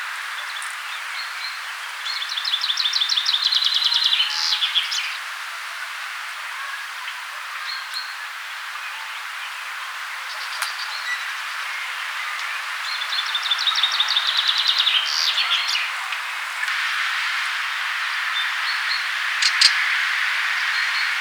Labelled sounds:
Sardinian Warbler (Curruca melanocephala)